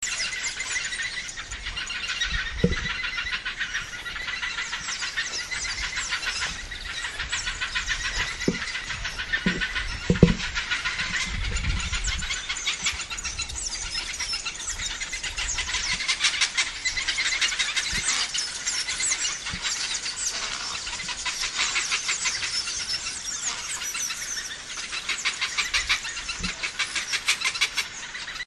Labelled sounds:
Black-headed Heron (Ardea melanocephala)
- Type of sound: call
- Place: Makindu, Kenya
- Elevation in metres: 930
- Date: 2011-01-24 18:30
- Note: calls of begging juveniles at a colony of 40+ pairs